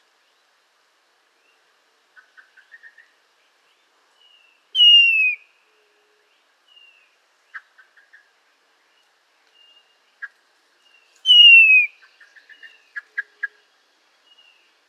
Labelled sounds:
Rufous-backed Thrush (Turdus rufopalliatus)